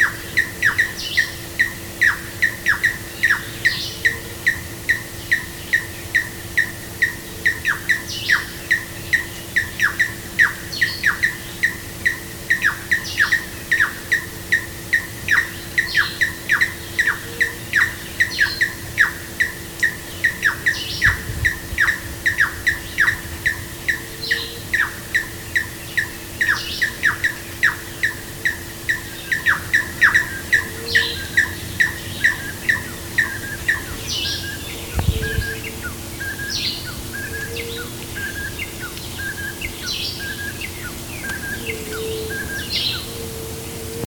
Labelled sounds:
Rufous-necked Wood Rail (Aramides axillaris)
- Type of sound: song